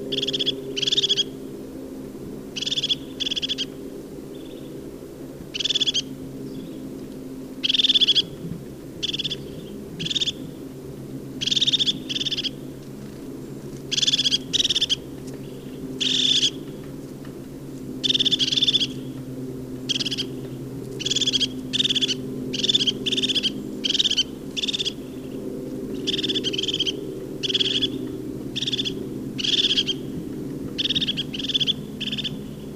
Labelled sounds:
European Crested Tit (Lophophanes cristatus)
- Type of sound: call